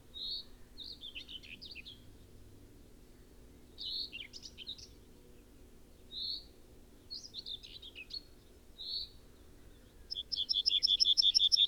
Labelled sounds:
Yellowhammer (Emberiza citrinella)
- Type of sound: song